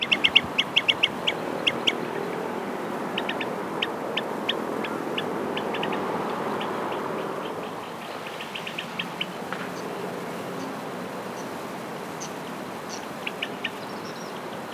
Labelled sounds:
Blue-tailed Bee-eater (Merops philippinus)
- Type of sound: call
- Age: adult
- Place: eBird hotspot: Rama IX Park (Suan Luang Rama IX), Thailand
- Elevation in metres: 0
- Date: 2024-02-25 16:00